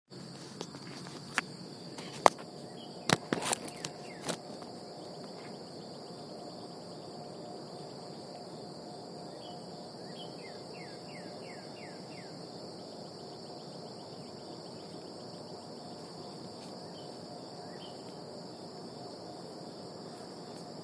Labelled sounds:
Northern Cardinal (Cardinalis cardinalis)
- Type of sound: call, song
- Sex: male
- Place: Dover, Kent County, Delaware, United States
- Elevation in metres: 10
- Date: 2016-08-05 05:28
- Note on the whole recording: Bird singing before dawn. Neighboring male starts singing about a minute into the recording. This recording was not modified in any way